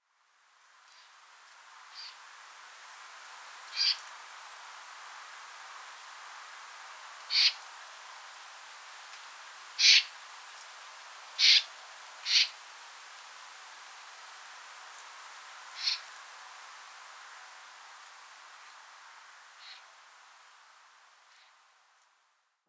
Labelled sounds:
Common Snipe (Gallinago gallinago)
- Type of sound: flight call
- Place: Ida Gerhard, Netherlands
- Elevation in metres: 10
- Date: 2021-09-21 23:30